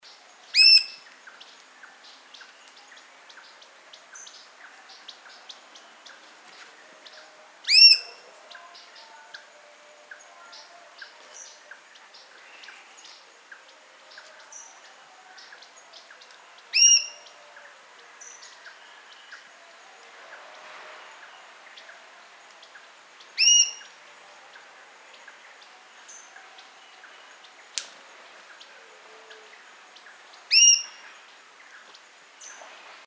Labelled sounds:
Nutting's Flycatcher (Myiarchus nuttingi)
- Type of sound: call
- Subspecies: inquietus
- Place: Zipolite, Oaxaca, Mexico
- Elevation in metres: 50
- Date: 2009-03-07 17:59
- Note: Same bird as XC31673